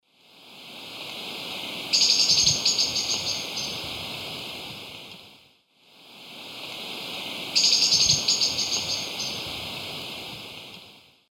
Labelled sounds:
Grey-throated Leaftosser (Sclerurus albigularis)
- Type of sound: alarm call
- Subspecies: zamorae
- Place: Morona-Santiago: w-slope Cord. de Cutucú, Ecuador
- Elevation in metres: 1250
- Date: 2002-08-22 17:30